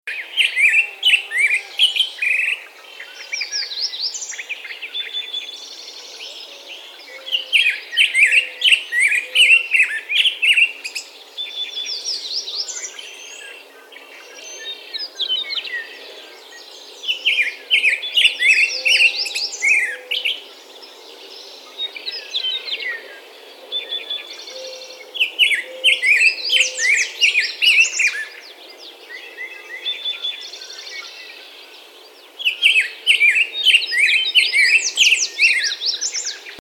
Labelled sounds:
Black-headed Grosbeak (Pheucticus melanocephalus)
- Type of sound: song
- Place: Tamarack Ranch SWA, Logan Co., Colorado, United States
- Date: 2007-05-24 08:20